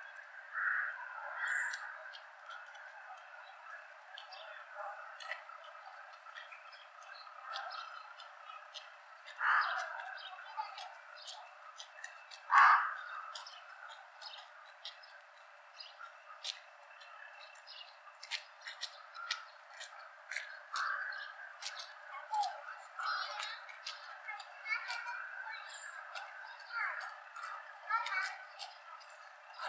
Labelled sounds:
Common Blackbird (Turdus merula)